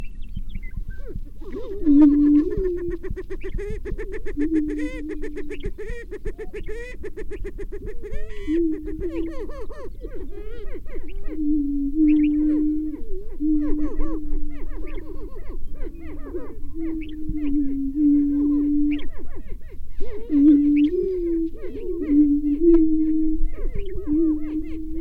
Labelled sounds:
Greater Prairie Chicken (Tympanuchus cupido)
- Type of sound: display
- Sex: male
- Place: Bledsoe Ranch (PRIVATE), Wray, Yuma County, Colorado, United States
- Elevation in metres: 1100
- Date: 2019-04-12 14:30